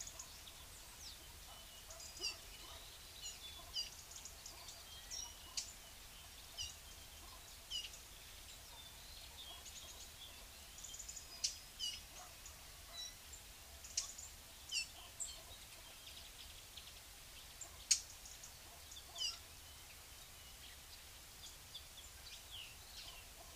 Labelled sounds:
Eurasian Blackcap (Sylvia atricapilla)
- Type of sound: call